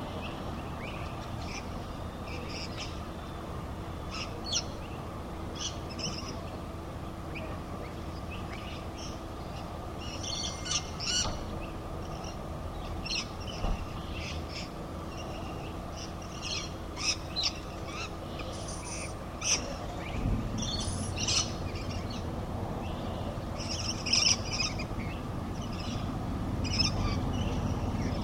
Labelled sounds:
Red-collared Lorikeet (Trichoglossus rubritorquis)
- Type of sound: call